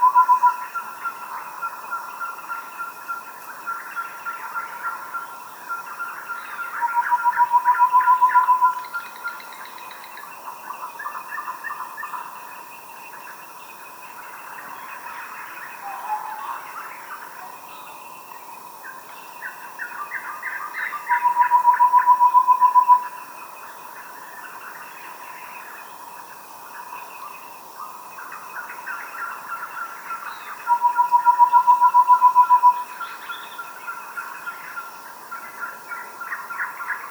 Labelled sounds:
Blue-headed Crested Flycatcher (Trochocercus nitens)
- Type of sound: song